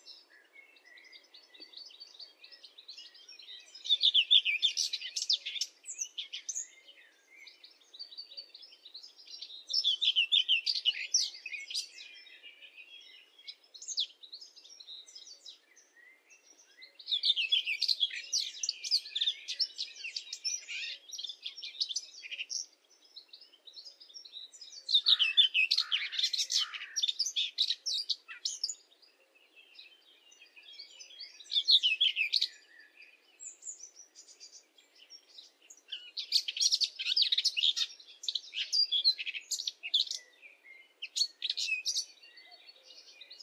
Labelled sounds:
Common Whitethroat (Curruca communis)
- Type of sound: song